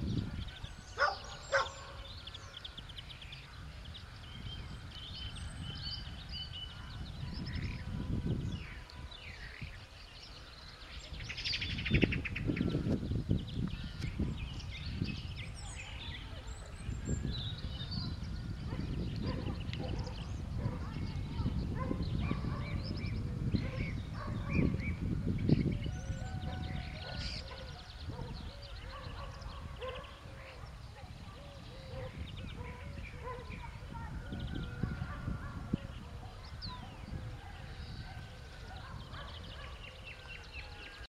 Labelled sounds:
Song Thrush (Turdus philomelos)
- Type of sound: song